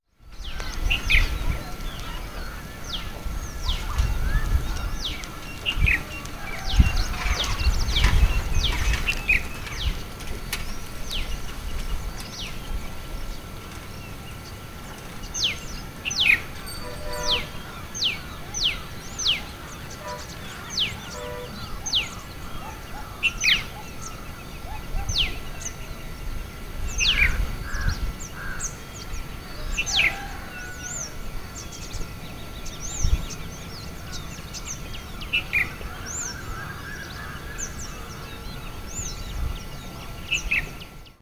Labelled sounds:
Red-vented Bulbul (Pycnonotus cafer)
- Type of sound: song
- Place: Palliyeri, Thanjavur, Tamil Nadu, India
- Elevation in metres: 40
- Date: 2020-05-29 07:00